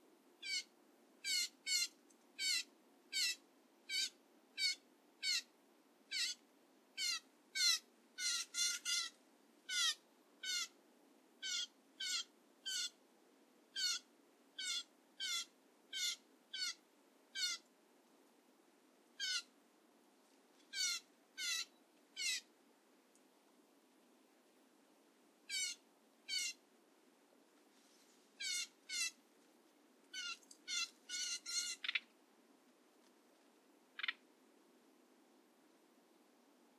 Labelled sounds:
Great Reed Warbler (Acrocephalus arundinaceus)
- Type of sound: call
- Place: Oder-Spree (near Spreenhagen), Brandenburg, Germany
- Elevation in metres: 40
- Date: 2020-07-26 04:59